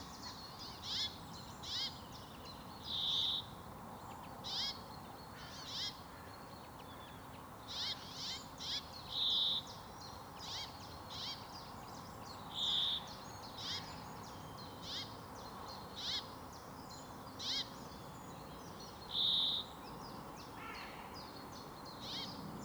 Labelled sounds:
Brambling (Fringilla montifringilla)
- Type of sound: call, song
- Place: Forêt de Sénart (near Montgeron), Essonne, Île-de-France, France
- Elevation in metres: 90
- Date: 2022-03-16 07:00
- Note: Migratory bird in stopover